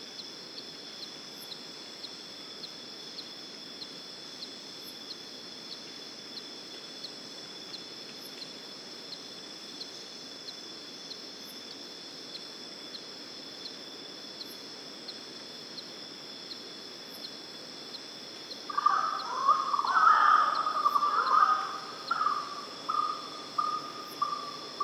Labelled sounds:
Orange-footed Scrubfowl (Megapodius reinwardt)
- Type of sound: song